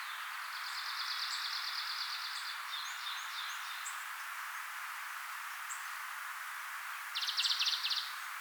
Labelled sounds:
Arctic Warbler (Phylloscopus borealis)
- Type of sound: call
- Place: Rechka Mishiha village at Baikal Ringing Station, Tankhoy, Irkutsk, Russian Federation
- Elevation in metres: 461
- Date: 2018-05-27 06:01